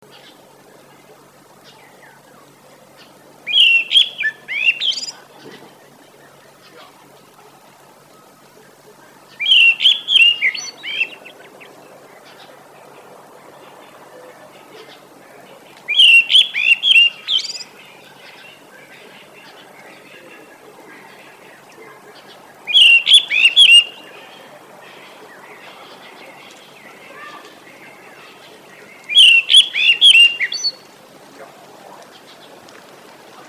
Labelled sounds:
Kurrichane Thrush (Turdus libonyana)
- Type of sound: song
- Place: Letaba Camp, Kruger National Park, South Africa
- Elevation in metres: 232
- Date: 2011-10-22